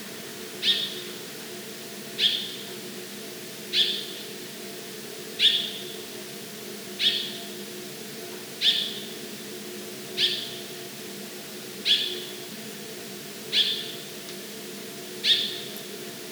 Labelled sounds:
Austral Thrush (Turdus falcklandii)